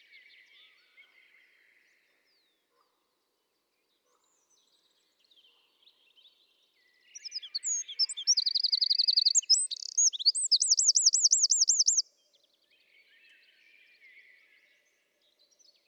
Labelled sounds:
Eurasian Wren (Troglodytes troglodytes)
- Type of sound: song